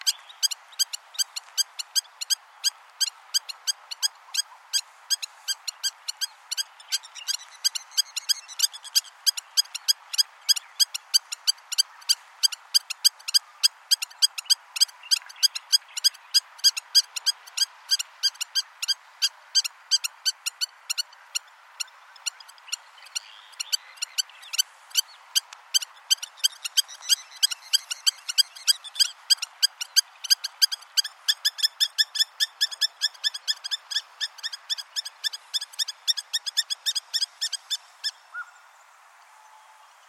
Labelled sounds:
Spur-winged Lapwing (Vanellus spinosus)
- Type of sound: alarm call
- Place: Serrekunda, Kanifing Municipal Council, Banjul, Gambia
- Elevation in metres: 10
- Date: 2014-01-24 08:30